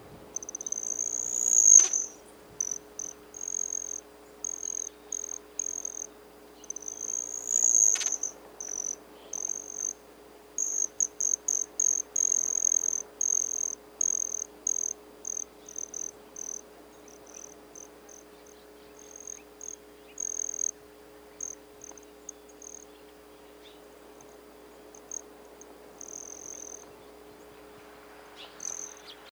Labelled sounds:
Broad-tailed Hummingbird (Selasphorus platycercus)